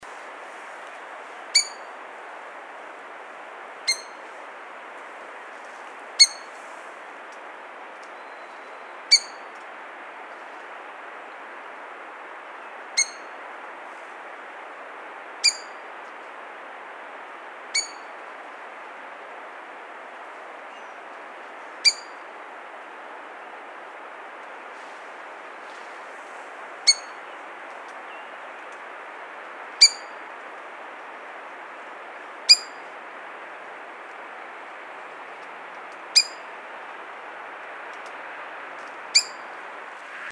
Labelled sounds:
Golden Grosbeak (Pheucticus chrysogaster)
- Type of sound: call
- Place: Huarochirí, Lima, Peru
- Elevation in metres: 1300
- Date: 2015-07-16 08:00
- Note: Natural calls from a female-plumaged bird perched about 8m up in canopy of eucalypt along road overlooking agricultural river valley